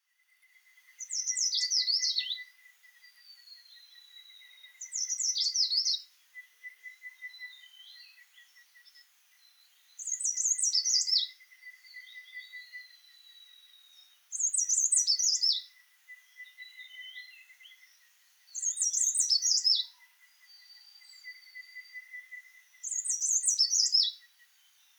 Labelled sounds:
Kloss's Leaf Warbler (Phylloscopus ogilviegranti)
- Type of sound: song
- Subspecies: klossi
- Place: Ban Tôm, Bolaven Plateau, Champasak, Laos
- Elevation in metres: 1300
- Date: 2022-01-29 06:20